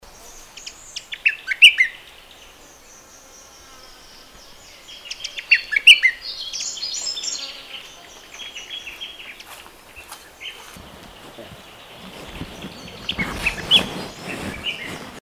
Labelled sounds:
Archbold's Newtonia (Newtonia archboldi)
- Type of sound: song
- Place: Parc Mosa, Ifaty, Toliara, Madagascar
- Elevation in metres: 20
- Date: 2013-11-13 08:00